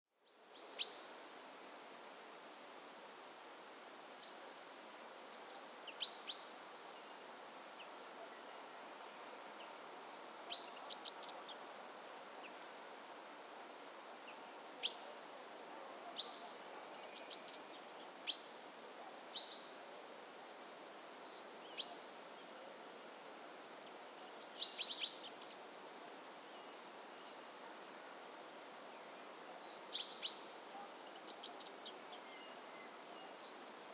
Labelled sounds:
Common Chaffinch (Fringilla coelebs)
- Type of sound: call
- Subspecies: transcaspia
- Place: Khakestar, Razavi Khorasan Province, Iran
- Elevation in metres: 1600
- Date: 2022-05-02 13:15